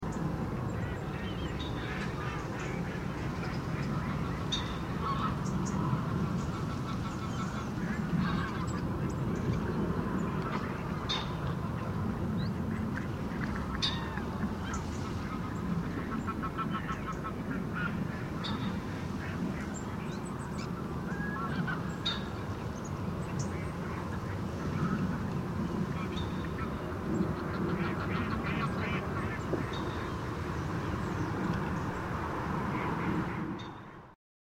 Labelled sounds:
Common Pheasant (Phasianus colchicus)
- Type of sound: call
- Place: Birieux, La Dombes, Ain, France
- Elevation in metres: 280
- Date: 2018-09-29 07:30